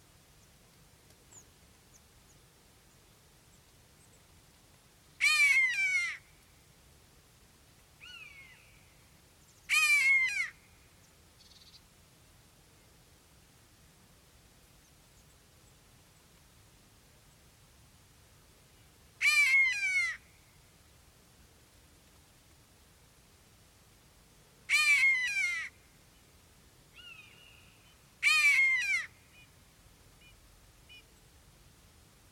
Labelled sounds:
Common Buzzard (Buteo buteo)
- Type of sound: call